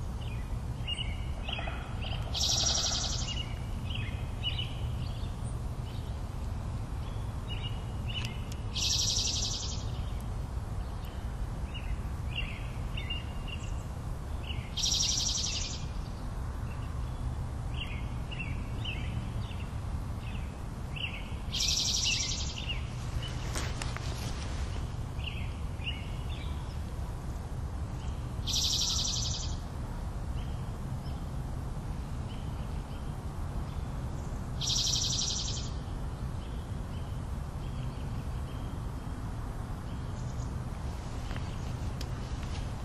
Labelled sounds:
Spotted Towhee (Pipilo maculatus)
- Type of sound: song